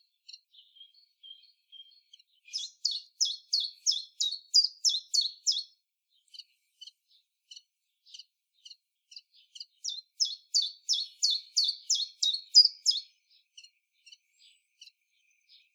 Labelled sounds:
Common Chiffchaff (Phylloscopus collybita)
- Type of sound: song